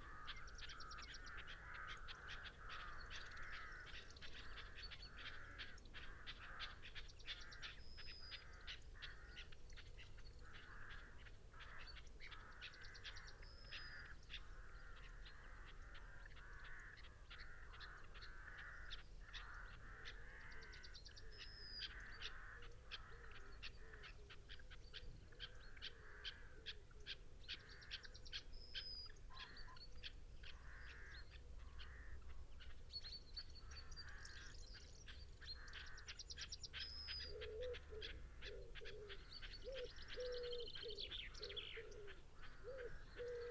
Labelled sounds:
Red-legged Partridge (Alectoris rufa)
- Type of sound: call